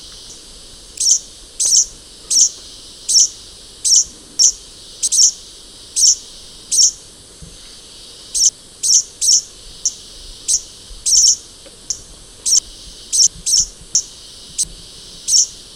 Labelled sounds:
Long-billed Hermit (Phaethornis longirostris)
- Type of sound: song